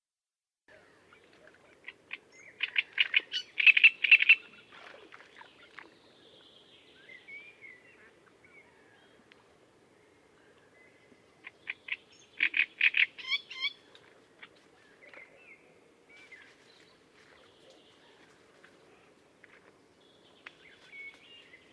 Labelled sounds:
Great Reed Warbler (Acrocephalus arundinaceus)
- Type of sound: song
- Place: Stawy Milickie (Milicz ponds), Milicz, Silesia, Poland
- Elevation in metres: 110
- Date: 2008-06-21 21:04